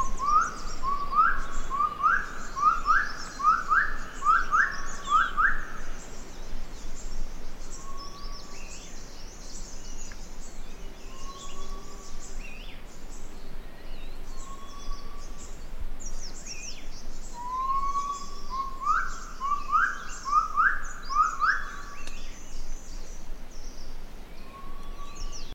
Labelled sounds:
Hill Partridge (Arborophila torqueola)